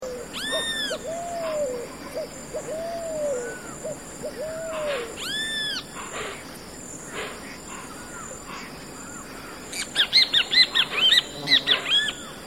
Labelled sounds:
Great Kiskadee (Pitangus sulphuratus)
- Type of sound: call
- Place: Flor d'Oro, Noel Kempff Mercado NP, Santa Cruz, Bolivia
- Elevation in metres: 200
- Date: 1993-04-08 6:15